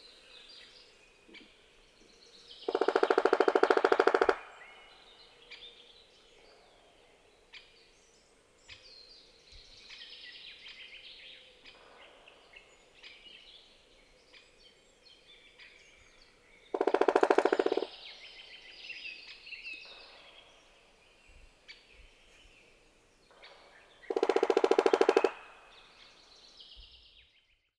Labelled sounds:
Eurasian Three-toed Woodpecker (Picoides tridactylus)
- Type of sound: drumming